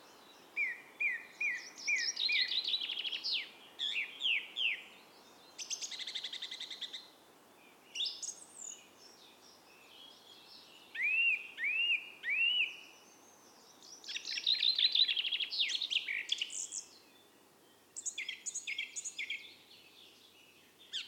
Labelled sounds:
Song Thrush (Turdus philomelos)
- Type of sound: song
- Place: Gemeinde Micheldorf (near Micheldorf), Sankt Veit an der Glan District, Carinthia, Austria
- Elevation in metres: 1200
- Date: 2022-04-18 06:30